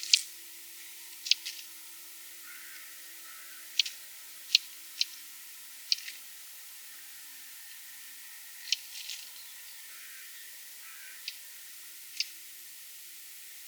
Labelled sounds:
Dusky Warbler (Phylloscopus fuscatus)